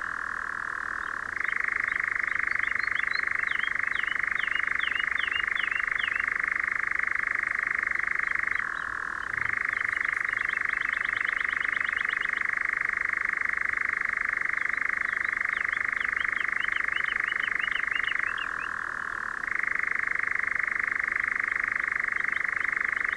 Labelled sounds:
European Nightjar (Caprimulgus europaeus)
- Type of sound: song